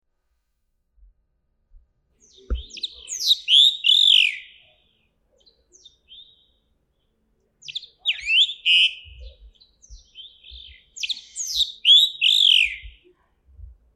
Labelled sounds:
Long-tailed Meadowlark (Leistes loyca)
- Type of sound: song
- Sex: male
- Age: adult
- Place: Puerto Madryn, Biedma, Chubut, Argentina
- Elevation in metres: 10
- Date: 2020-05-03 17:00